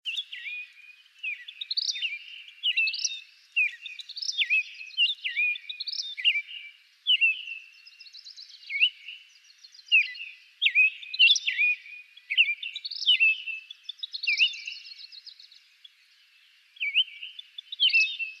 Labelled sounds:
Summer Tanager (Piranga rubra)
- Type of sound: dawn song
- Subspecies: cooperi
- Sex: male
- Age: adult
- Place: Lower Eagle Creek, Greenlee County, Arizona, United States
- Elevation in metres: 1100
- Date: 2020-05-29 04:42
- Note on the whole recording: singing from mesquites at edge of riparian below rock wall; interval altered at 2:43